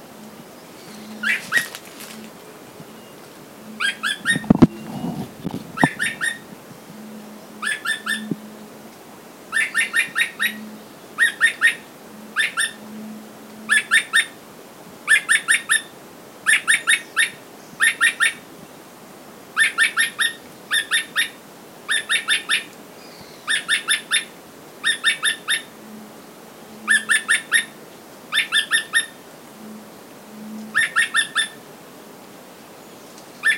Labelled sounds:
Red-ruffed Fruitcrow (Pyroderus scutatus)
- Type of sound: song